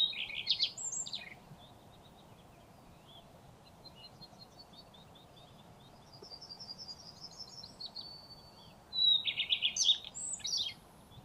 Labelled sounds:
Common Redstart (Phoenicurus phoenicurus)
- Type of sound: song